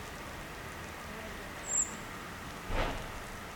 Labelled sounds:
Common Blackbird (Turdus merula)
- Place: Arrondissement de Mulhouse (near Hagenthal-le-Haut), Haut-Rhin, Grand Est, France
- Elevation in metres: 380
- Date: 2024-02-29 20:59